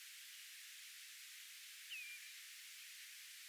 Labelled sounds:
Common Redshank (Tringa totanus)
- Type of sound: flight call, nocturnal flight call
- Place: Tombeek Kerkstraat (near Overijse), Vlaams-Brabant, Vlaanderen, Belgium
- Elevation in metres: 50
- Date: 2020-08-31 01:00